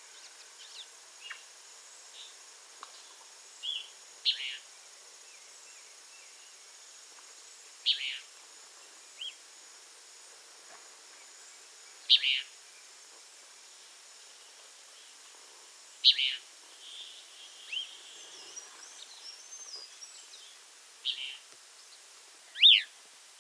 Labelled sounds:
Lesser Elaenia (Elaenia chiriquensis)